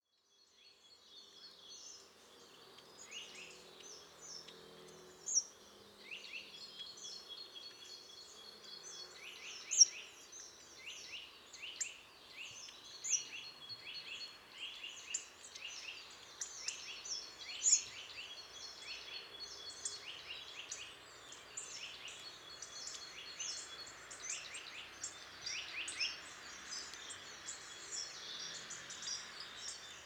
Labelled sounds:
Hawfinch (Coccothraustes coccothraustes)
- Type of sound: call
- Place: Uddel, Apeldoorn, Gelderland, Netherlands
- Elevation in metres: 40
- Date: 2022-03-27 15:25